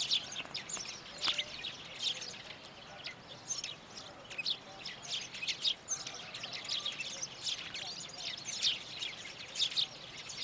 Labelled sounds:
Eurasian Tree Sparrow (Passer montanus)